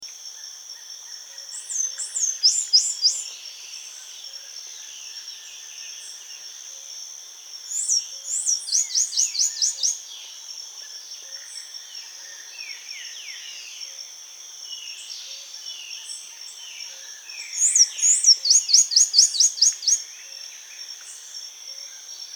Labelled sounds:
Black-capped Sparrow (Arremon abeillei)
- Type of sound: song
- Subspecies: nigriceps
- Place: Las Juntas, Cajamarca, Peru
- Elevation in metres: 600
- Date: 2010-01-06 08:10